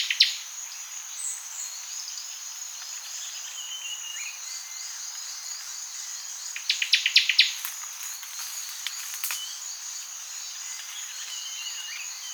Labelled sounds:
Common Newtonia (Newtonia brunneicauda)
- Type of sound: call